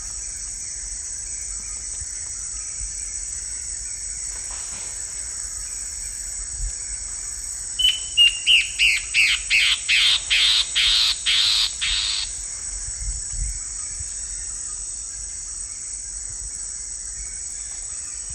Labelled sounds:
Peruvian Warbling Antbird (Hypocnemis peruviana)
- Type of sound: song